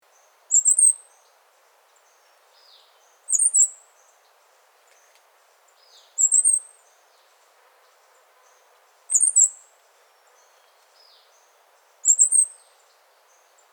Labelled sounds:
Wrenthrush (Zeledonia coronata)
- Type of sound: song
- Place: Sendero Los Quetzales, Chiriqui Province, Panama
- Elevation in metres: 2300
- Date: 2009-03-22 09:00